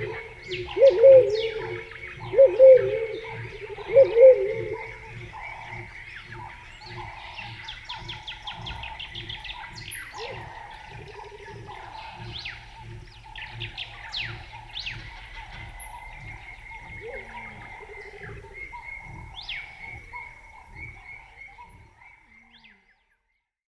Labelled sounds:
Mourning Collared Dove (Streptopelia decipiens)
- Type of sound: song